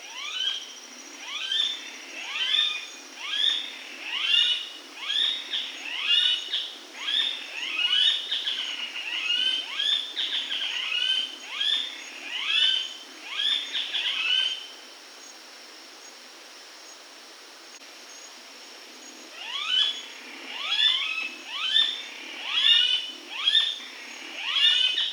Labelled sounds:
Blackish Rail (Pardirallus nigricans)
- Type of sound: song